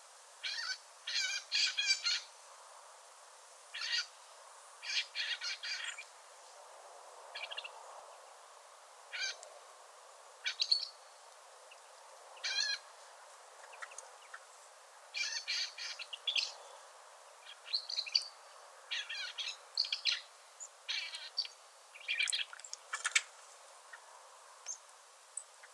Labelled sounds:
Great Grey Shrike (Lanius excubitor)